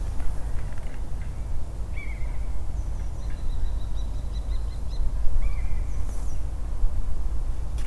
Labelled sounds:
Common Buzzard (Buteo buteo)
- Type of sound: call
- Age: adult
- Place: Casalalta, Provincia di Perugia, Umbria, Italy
- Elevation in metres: 300
- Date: 2019-12-20 11:00
- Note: A bird flying over a valley (not seen by the vegetation cover)., with a Common Kestrel calling nearby